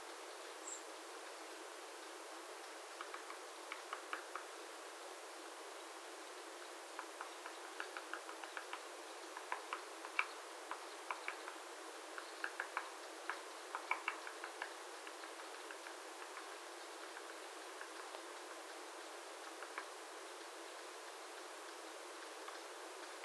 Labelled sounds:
Great Spotted Woodpecker (Dendrocopos major)